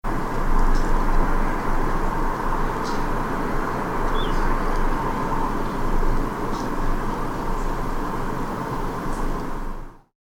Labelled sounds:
Little Ringed Plover (Charadrius dubius)
- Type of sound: nocturnal flight call
- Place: Pihlajamäki, Helsinki, Uusimaa, Finland
- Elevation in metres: 40
- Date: 2021-04-25 01:36